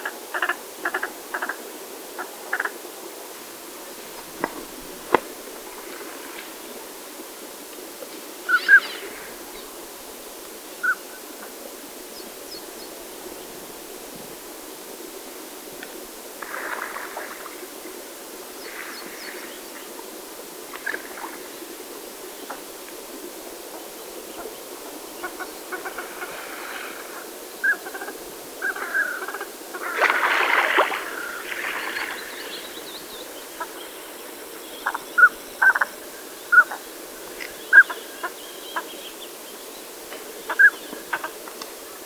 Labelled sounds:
Northern Pintail (Anas acuta)
- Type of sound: call, song
- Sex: male
- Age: adult
- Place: Ropinsalmi, Tunturi-Lappi, Lappi, Finland
- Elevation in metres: 400
- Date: 2023-05-13 05:00
- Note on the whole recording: Several birds displaying on lake/river